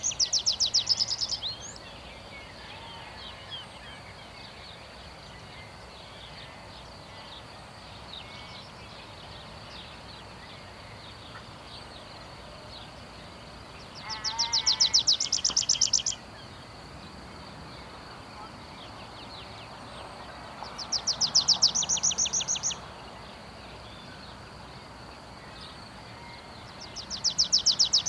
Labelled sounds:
Tree Pipit (Anthus trivialis)
- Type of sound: song